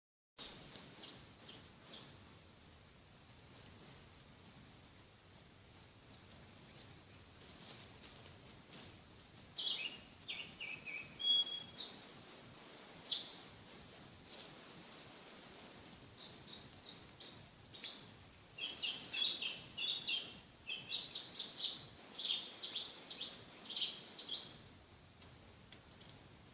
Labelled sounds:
Yellow-legged Thrush (Turdus flavipes)
- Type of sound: song
- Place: Santa Bárbara do Leste, Santa Bárbara do Leste, Minas Gerais, Brazil
- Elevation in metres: 1100
- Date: 2015-01-25 12:00
- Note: estava vocalizando numa arvore alta, mais de 20 metros - 1350 metros de elevação - Mata Atlantica